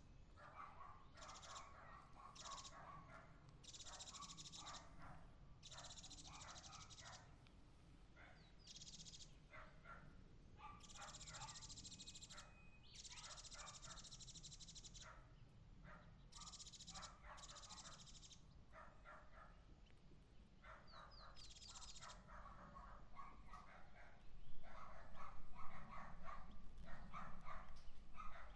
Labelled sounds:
Vinous-throated Parrotbill (Sinosuthora webbiana)
- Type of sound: call